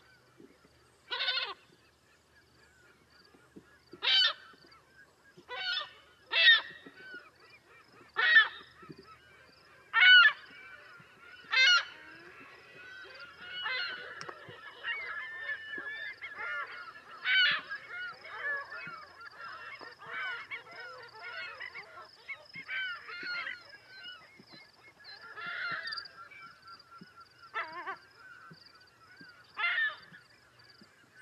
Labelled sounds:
California Gull (Larus californicus)
- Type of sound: call